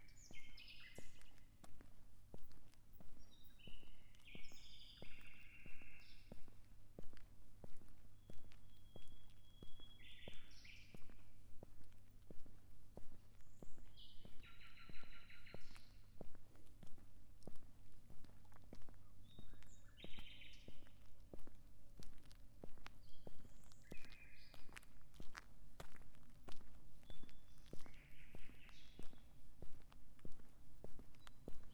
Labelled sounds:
Common Nightingale (Luscinia megarhynchos)
- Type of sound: song